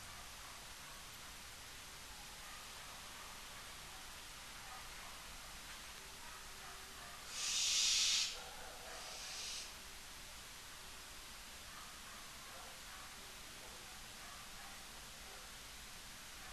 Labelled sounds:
Western Barn Owl (Tyto alba)
- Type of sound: begging call